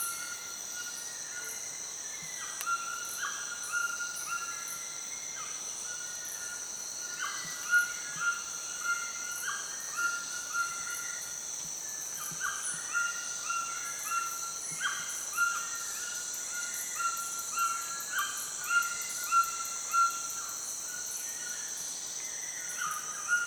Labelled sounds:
White-throated Toucan (Ramphastos tucanus)
- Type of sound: call